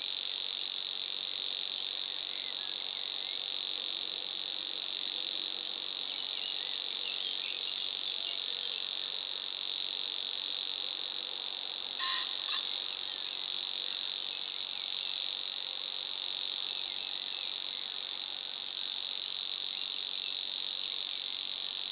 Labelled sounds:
Savi's Warbler (Locustella luscinioides)